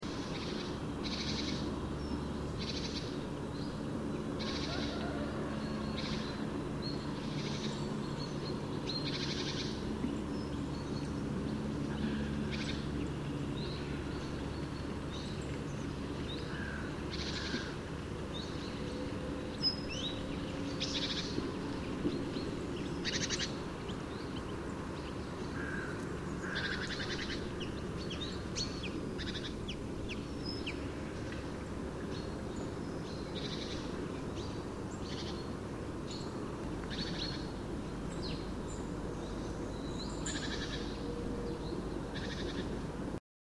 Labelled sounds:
Great Tit (Parus major)
- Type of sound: call
- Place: Le Montellier, Ain, Auvergne-Rhône-Alpes, France
- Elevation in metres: 300
- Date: 2018-09-29 09:00